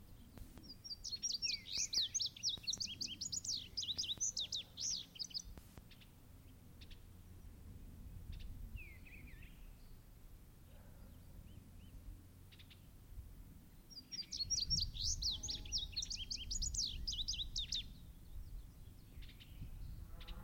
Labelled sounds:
Indigo Bunting (Passerina cyanea)
- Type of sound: song
- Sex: male
- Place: Coyle, Payne County, Oklahoma, United States
- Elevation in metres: 320
- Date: 2016-07-15 16:30
- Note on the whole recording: Conducting behavioral experiments on bluebirds at fixed location. INBU was 10m east of me and about 5m up